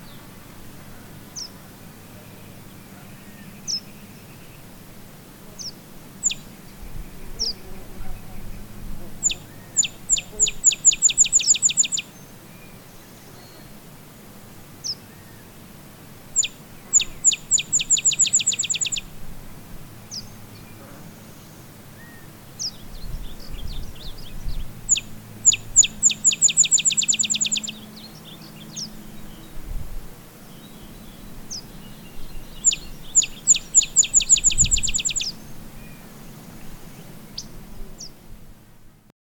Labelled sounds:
Rufous-winged Sparrow (Peucaea carpalis)
- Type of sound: song